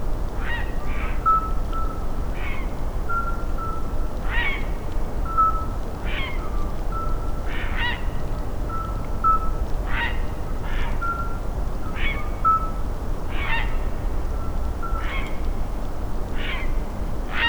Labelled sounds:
Grey Heron (Ardea cinerea)
- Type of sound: nocturnal flight call